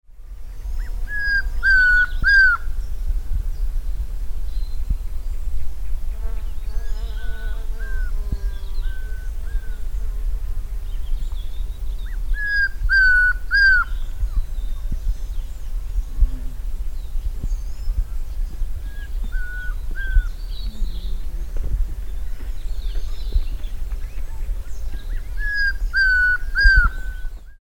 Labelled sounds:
Chestnut-crowned Antpitta (Grallaria ruficapilla)
- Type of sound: song
- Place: Abra Porcuya, Piura, Peru
- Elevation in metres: 2100
- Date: 2011-01-01 8:00
- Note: No notes, so time approximate, possible after playback, probably not seen